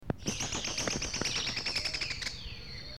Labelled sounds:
Buff-browed Foliage-gleaner (Syndactyla rufosuperciliata)
- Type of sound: song
- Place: Paraje María Soledad, Dpto Gral Belgrano, Misiones, Argentina
- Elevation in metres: 320
- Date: 2006-10-18 06:00